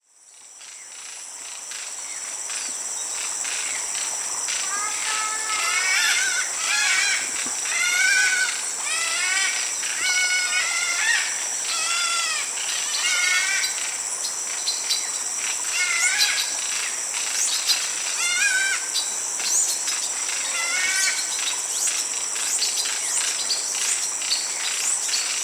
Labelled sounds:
Guianan Toucanet (Selenidera piperivora)
- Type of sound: song
- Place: Roura, Beauséjour, French Guiana
- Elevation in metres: 110
- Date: 2019-05-15 10:30